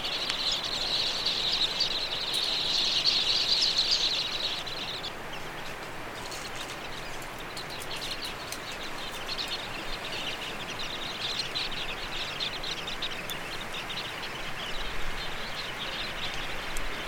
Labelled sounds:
Western Sandpiper (Calidris mauri)
- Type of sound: call